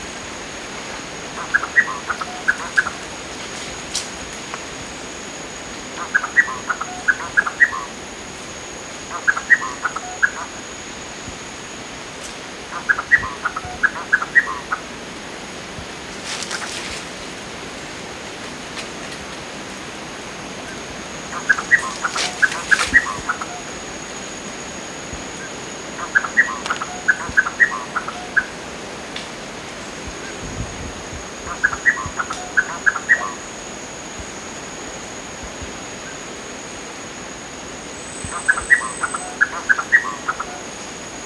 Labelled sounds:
Song Wren (Cyphorhinus phaeocephalus)
- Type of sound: subsong
- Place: Quebrada Tigre, Panama
- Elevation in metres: 60
- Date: 2022-02-27 16:21
- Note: Same bird as XC712241 and XC712243